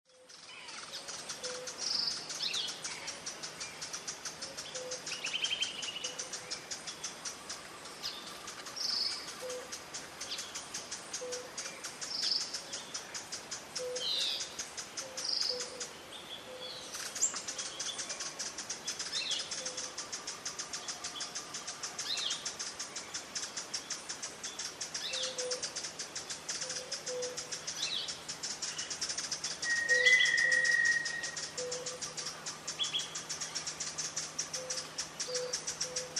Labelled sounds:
Rufous-tailed Hummingbird (Amazilia tzacatl)
- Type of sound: call, song
- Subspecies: jucunda
- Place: Hacienda La Clementina, Los Ríos, Ecuador
- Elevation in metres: 20
- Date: 2011-06-05 10:00